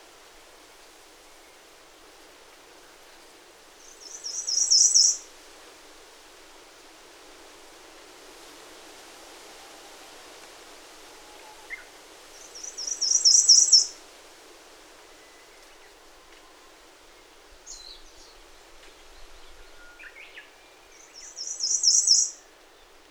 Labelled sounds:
Ijima's Leaf Warbler (Phylloscopus ijimae)
- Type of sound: song